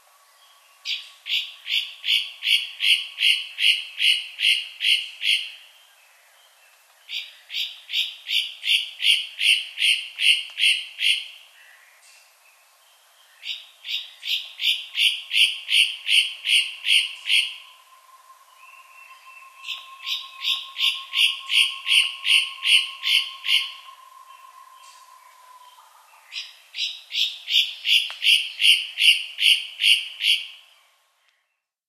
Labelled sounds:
Black-billed Scythebill (Campylorhamphus falcularius)
- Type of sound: song
- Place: Parque do Zizo, Sao Paulo State, Brazil
- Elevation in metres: 700
- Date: 2016-09-08 06:30